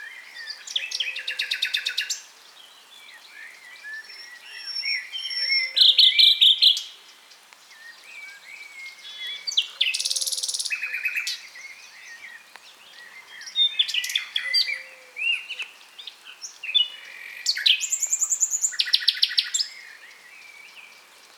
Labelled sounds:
Common Nightingale (Luscinia megarhynchos)
- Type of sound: song